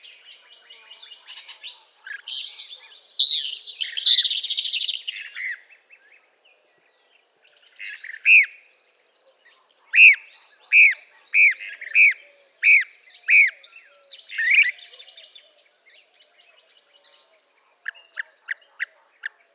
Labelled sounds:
Brown-crested Flycatcher (Myiarchus tyrannulus)
- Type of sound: call